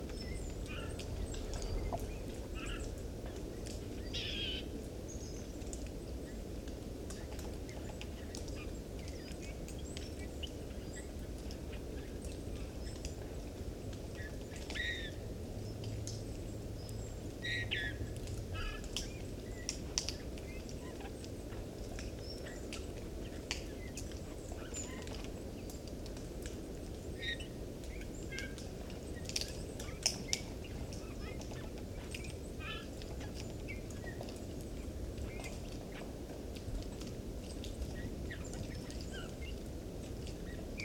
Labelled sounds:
Eurasian Bullfinch (Pyrrhula pyrrhula)
- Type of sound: song
- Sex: male
- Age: adult
- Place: Arrondissement de Gap (near Chorges), Hautes-Alpes, Provence-Alpes-Côte d'Azur, France
- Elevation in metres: 1400
- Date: 2024-01-25 12:30